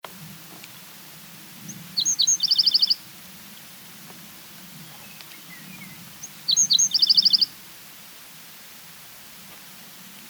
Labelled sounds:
Black-throated Sparrow (Amphispiza bilineata)
- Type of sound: song
- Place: Ely, White Pine County, Nevada, United States
- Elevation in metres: 1900
- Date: 2018-05-27 08:00